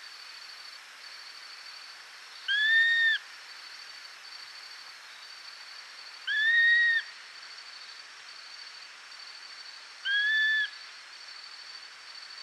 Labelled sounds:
Dusky-capped Flycatcher (Myiarchus tuberculifer)
- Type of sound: call